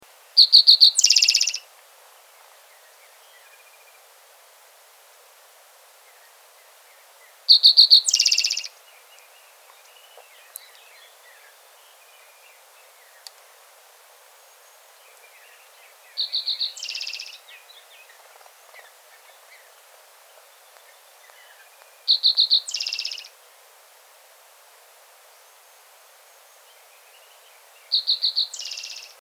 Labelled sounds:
Spotted Towhee (Pipilo maculatus)
- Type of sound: song
- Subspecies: montanus
- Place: Hovenweep Canyon, Montezuma County, Colorado, United States
- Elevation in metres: 2000
- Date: 2007-04-14 08:30